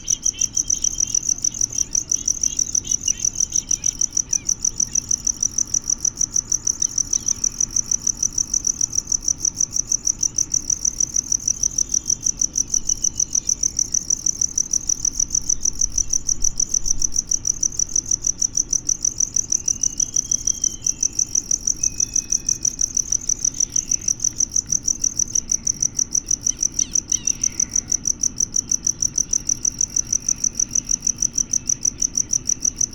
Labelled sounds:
Indian House Cricket (Gryllodes sigillatus)